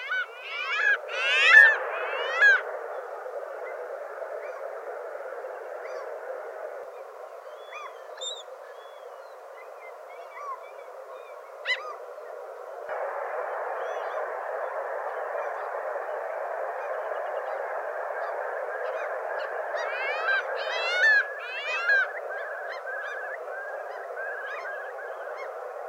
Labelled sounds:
Parasitic Jaeger (Stercorarius parasiticus)